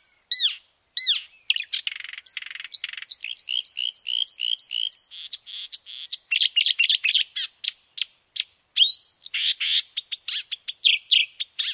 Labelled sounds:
Marsh Warbler (Acrocephalus palustris)